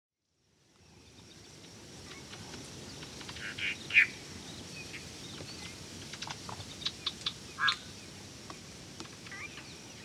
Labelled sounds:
Chinspot Batis (Batis molitor)
- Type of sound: call
- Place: Manyeleti Game Reserve, South Africa
- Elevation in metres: 360
- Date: 2023-09-01 07:00